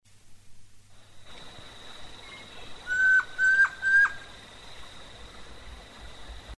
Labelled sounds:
Rufous-faced Antpitta (Grallaria erythrotis)
- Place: Serro de Siberia, Bolivia
- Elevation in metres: 2450
- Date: 2005-10-01 09:30